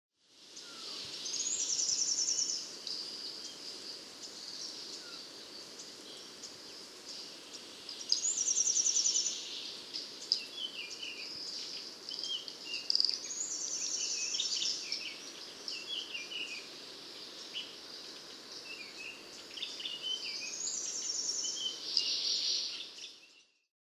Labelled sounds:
Usambara Double-collared Sunbird (Cinnyris usambaricus)